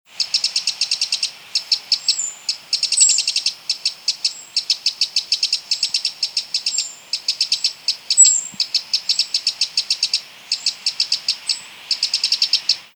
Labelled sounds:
Eurasian Wren (Troglodytes troglodytes)
- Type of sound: alarm call
- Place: North Rhine-Westphalia (near Köln), Köln, Nordrhein-Westfalen, Germany
- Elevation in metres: 50
- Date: 2017-07-11 12:30
- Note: • noise reduction, Rode ME + iPhone • sitting on top of a bush, young wrens around • food in bill